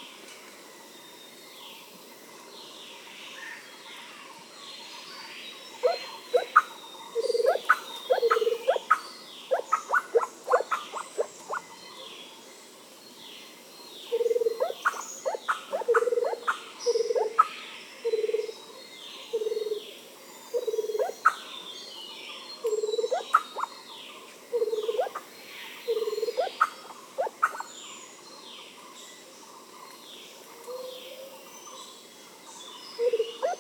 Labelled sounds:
Black Laughingthrush (Melanocichla lugubris)
- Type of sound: song